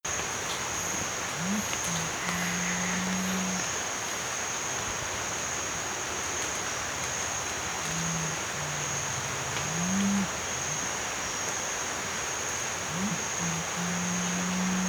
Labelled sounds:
Salvin's Curassow (Mitu salvini)
- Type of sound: song
- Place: Reserva Natural La Isla Escondida, Orito, Putumayo, Colombia
- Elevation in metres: 850
- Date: 2020-12-14 08:30